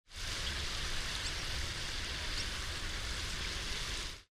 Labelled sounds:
Rock Pratincole (Glareola nuchalis)